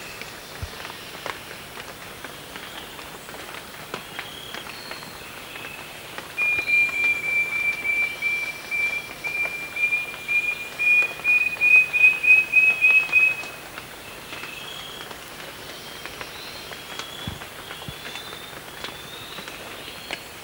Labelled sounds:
Wing-banded Wren (Microcerculus bambla)
- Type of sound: song